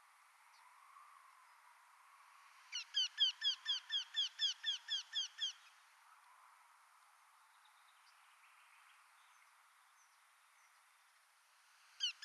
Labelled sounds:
Eurasian Wryneck (Jynx torquilla)
- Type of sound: song